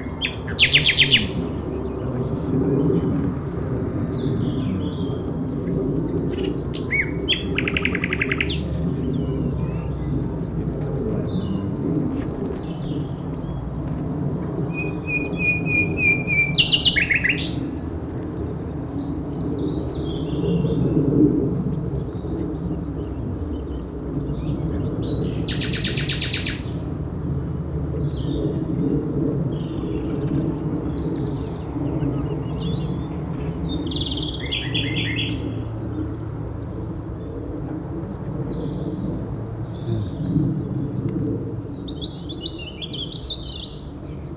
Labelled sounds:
Common Nightingale (Luscinia megarhynchos)
- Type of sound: song